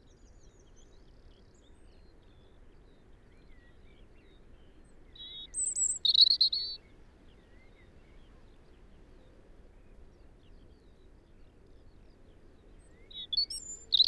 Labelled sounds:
European Robin (Erithacus rubecula)
- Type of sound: song